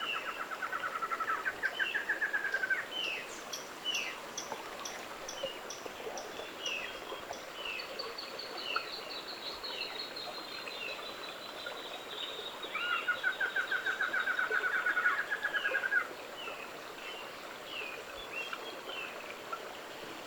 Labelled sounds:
Common Tody-Flycatcher (Todirostrum cinereum)
- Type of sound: song